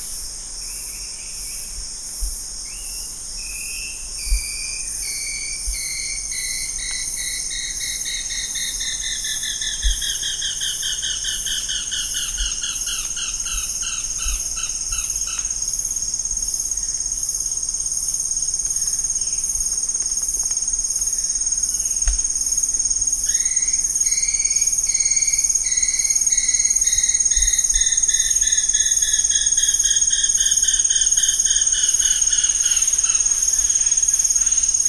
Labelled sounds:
Long-tailed Woodcreeper (Deconychura longicauda)
- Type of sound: song